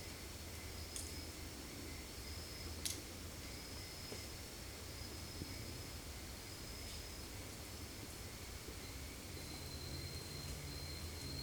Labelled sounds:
Black-banded Owl (Strix huhula)